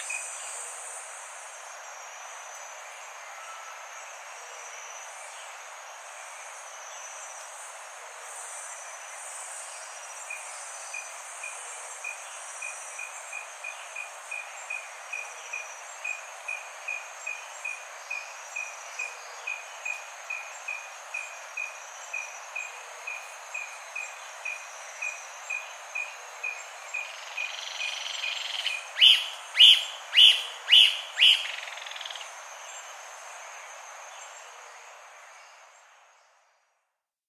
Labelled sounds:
Pale-browed Treehunter (Cichlocolaptes leucophrus)
- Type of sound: song